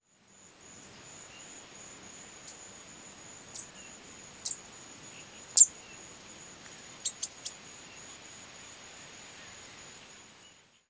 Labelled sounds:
Zitting Cisticola (Cisticola juncidis)
- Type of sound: flight call
- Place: Marjal dels Moros (Sagunt), Valencia, Comunidad Valenciana, Spain
- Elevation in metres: 0
- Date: 2020-06-26 11:31
- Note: Grabado en un carrizal denso sobre aguas someras